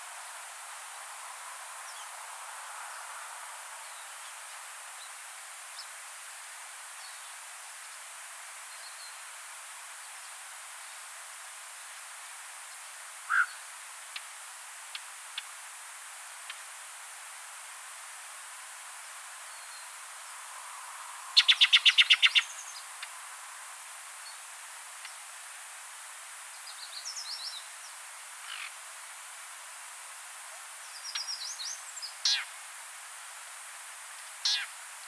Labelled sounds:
Yellow-breasted Chat (Icteria virens)